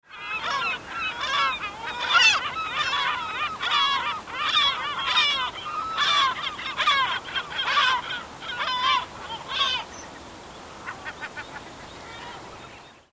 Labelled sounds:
Lesser Black-backed Gull (Larus fuscus)
- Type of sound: alarm call
- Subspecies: graellsii
- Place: Walthamstow Reservoirs, London, United Kingdom
- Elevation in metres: 5
- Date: 2009-02-14 11:00